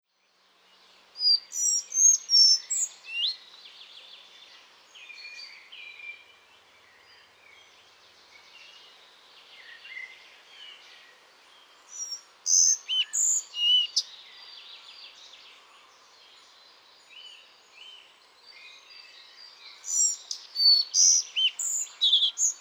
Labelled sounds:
Collared Flycatcher (Ficedula albicollis)
- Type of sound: song
- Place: Beijershamn, Öland, Sweden
- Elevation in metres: 0
- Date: 2018-05-28 11:21